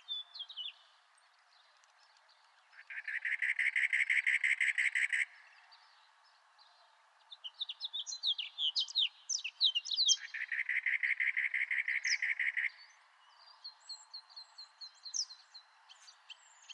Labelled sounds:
Cactus Wren (Campylorhynchus brunneicapillus)
- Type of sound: song